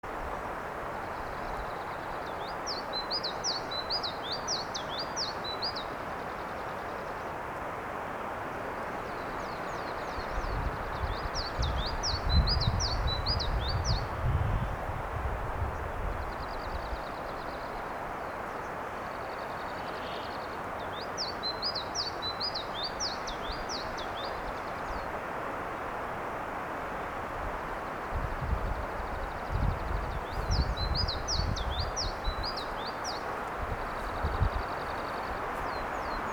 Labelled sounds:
Common Chiffchaff (Phylloscopus collybita)
- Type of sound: song
- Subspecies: tristis
- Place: Purovsky District, Yamalo-Nenets Autonomous Okrug, Russian Federation
- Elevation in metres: 60
- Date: 2018-06-06 02:30